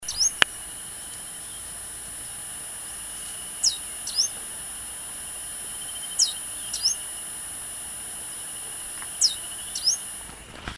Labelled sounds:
Santa Marta Brushfinch (Atlapetes melanocephalus)
- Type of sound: song
- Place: El Dorado Lodge, Santa Marta, Magdalena, Colombia
- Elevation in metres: 1900
- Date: 2013-06-13 06:30